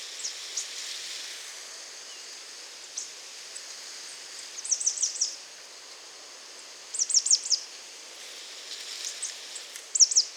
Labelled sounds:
Marsh Tit (Poecile palustris)